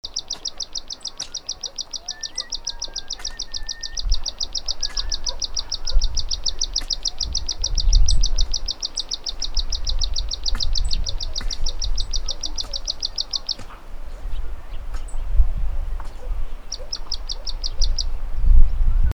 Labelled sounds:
Plain Prinia (Prinia inornata)
- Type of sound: call
- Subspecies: extensicauda
- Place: Fields south of Shuhe, nr Lijiang, Yunnan, China
- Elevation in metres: 2420
- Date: 2012-06-13 11:00
- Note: Singing from high perch. This was the most frequently heard call at this site